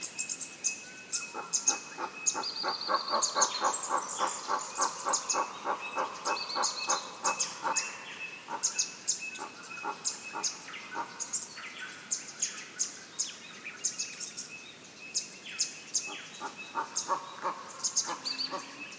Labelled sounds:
White-necked Heron (Ardea pacifica)
- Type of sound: call
- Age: adult
- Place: Baradine, Warrumbungle Shire Council, New South Wales, Australia
- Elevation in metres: 360
- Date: 2017-08-10 07:00
- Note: bird vocalising on flushing/take-off from dam after drinking